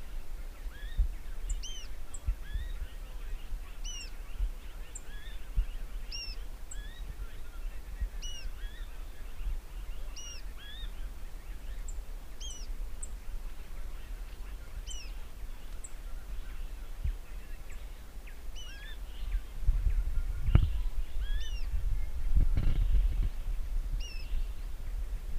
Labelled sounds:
White-chinned Thistletail (Asthenes fuliginosa)
- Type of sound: call